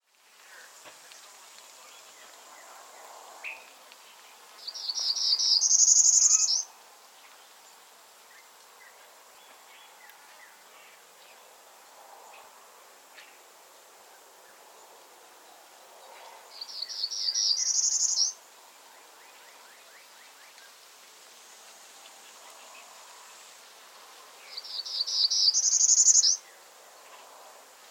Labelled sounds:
Tropical Parula (Setophaga pitiayumi)
- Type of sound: song
- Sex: male
- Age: adult
- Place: Rio Grande Village day use area, Big Bend National Park, Brewster County, Texas, United States
- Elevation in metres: 550
- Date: 2022-05-14 16:55